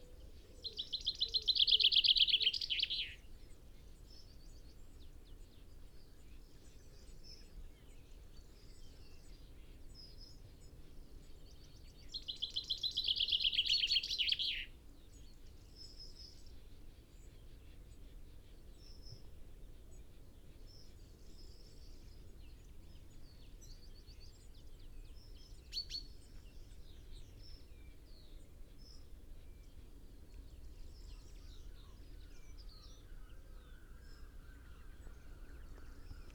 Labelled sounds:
Common Chaffinch (Fringilla coelebs)